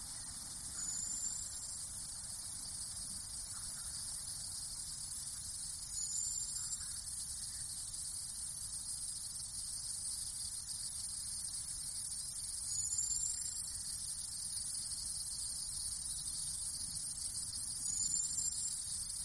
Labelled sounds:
Fruithunter (Chlamydochaera jefferyi)
- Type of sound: song
- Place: Mount Kinabalu, Jalan Kinabalu, Sabah, Malaysia
- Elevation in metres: 1800
- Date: 2015-04-09 11:00